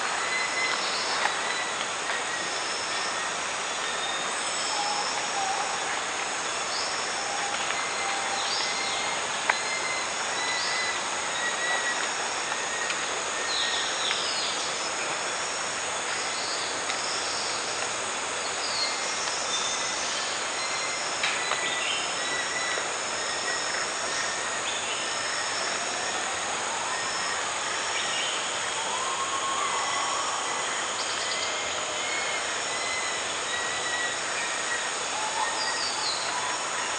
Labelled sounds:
Banded Kingfisher (Lacedo pulchella)
- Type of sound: song
- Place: Panti Bird Sanctuary, Johor, Malaysia
- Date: 2019-07-13 09:01
- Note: Presumably a juvenile. A very soft bird that was calling for at least 15 minutes. It sounded more nasal compared to the typical Banded Kingfisher whistles. Heavily amplified